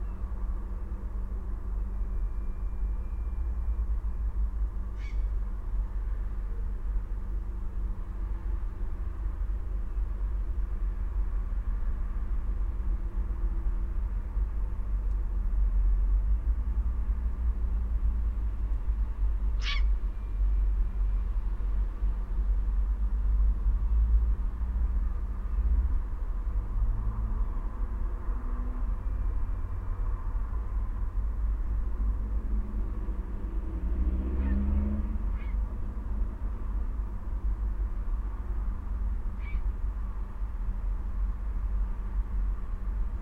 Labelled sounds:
Grey Heron (Ardea cinerea)
- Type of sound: nocturnal flight call
- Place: Great Britain, North Yorkshire, England, United Kingdom
- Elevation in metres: 30
- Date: 2020-09-04 00:30